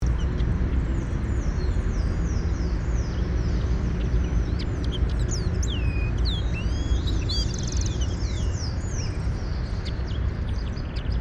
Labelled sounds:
Greyish Baywing (Agelaioides badius)
- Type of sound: song
- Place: Jardin Botanico Martin Cardenas, Bolivia
- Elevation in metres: 2570
- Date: 2013-02-17 10:30